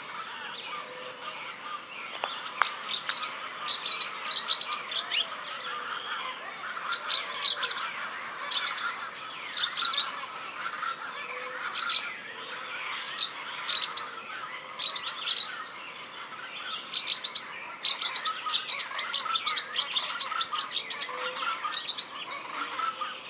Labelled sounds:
Green-rumped Parrotlet (Forpus passerinus)
- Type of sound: call